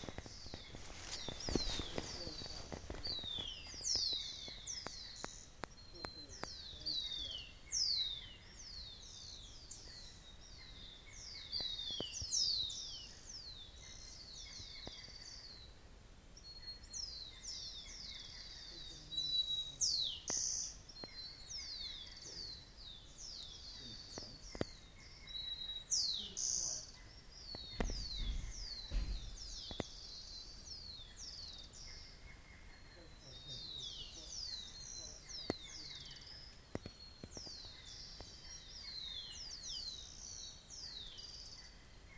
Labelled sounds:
Barred Forest Falcon (Micrastur ruficollis)
- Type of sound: dawn song